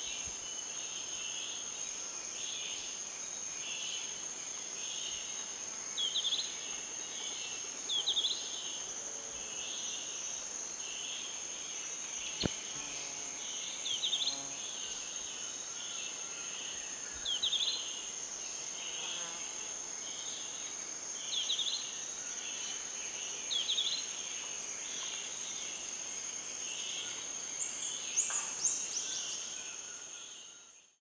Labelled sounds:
Guianan Tyrannulet (Zimmerius acer)
- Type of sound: dawn song